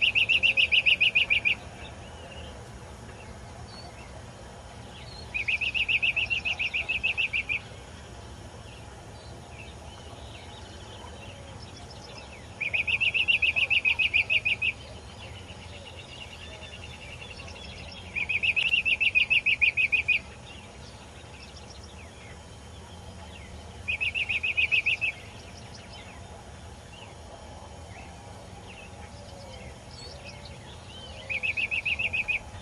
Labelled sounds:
Chalk-browed Mockingbird (Mimus saturninus)
- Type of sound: song